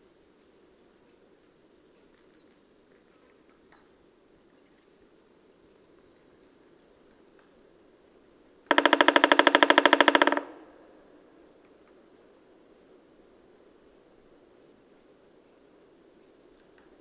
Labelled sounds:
Eurasian Three-toed Woodpecker (Picoides tridactylus)
- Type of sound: drumming